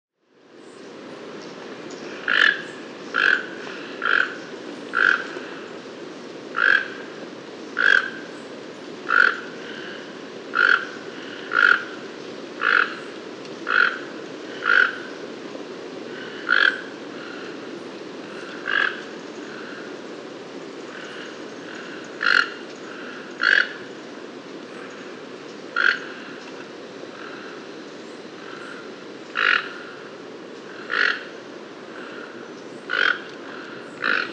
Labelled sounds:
Toco Toucan (Ramphastos toco)
- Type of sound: call
- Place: Calilegua NP, Jujuy, Argentina
- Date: 2013-10-21 07:00